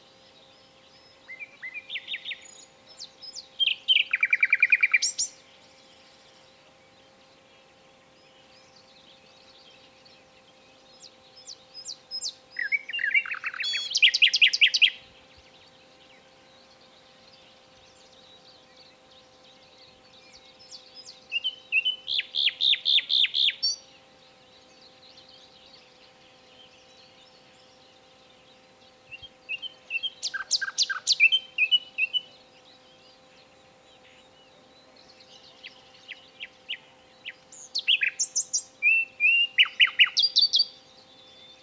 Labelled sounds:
Common Nightingale (Luscinia megarhynchos)
- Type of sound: song